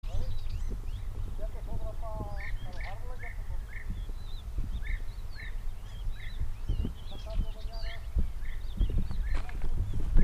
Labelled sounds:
European Bee-eater (Merops apiaster)
- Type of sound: flight call
- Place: lora del río, sevilla, andalucía, Spain
- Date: 2014-05-10
- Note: Mediterranean mixed forest with Olea europaea, Quercus Spp. and Pinus Pinea with bushes of Mirtus Comunis, Cistus Spp., and another species. Bosque mediterráneo de olivos, pinos y encinas mezclado con abundante matorral de jara, mirto y otras especies